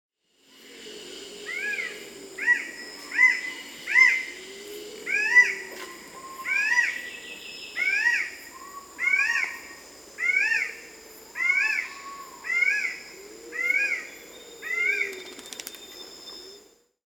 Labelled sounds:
Sombre Kingfisher (Todiramphus funebris)
- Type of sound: song
- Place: Weda, Central Halmahera, North Maluku, Indonesia
- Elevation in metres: 80
- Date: 2019-09-01 08:00